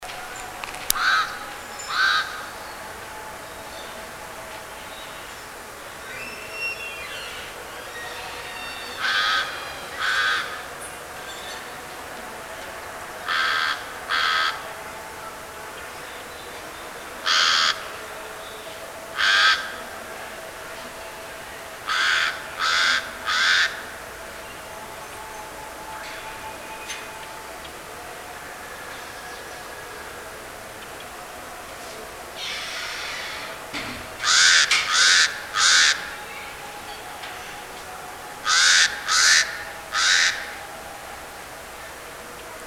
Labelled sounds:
Pied Crow (Corvus albus)
- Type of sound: call
- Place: Ghion park, Addis Ababa, Ethiopia
- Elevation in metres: 2300
- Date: 2011-10-30 07:09